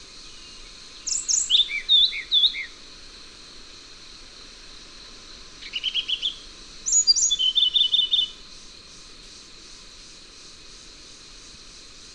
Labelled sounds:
Blue-throated Blue Flycatcher (Cyornis rubeculoides)
- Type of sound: song
- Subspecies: rogersi
- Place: Mount Victoria, Myanmar